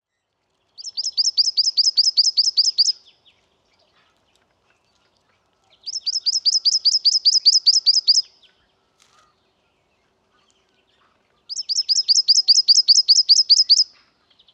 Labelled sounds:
Coal Tit (Periparus ater)
- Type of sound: song
- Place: Bådahällan, Umeå Municipality, Västerbotten County, Sweden
- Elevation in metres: 0
- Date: 2023-02-15 13:00